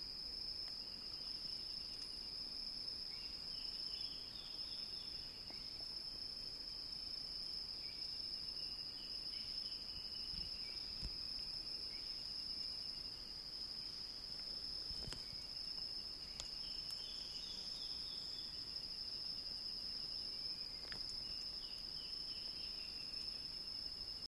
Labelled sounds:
Parker's Antbird (Cercomacroides parkeri)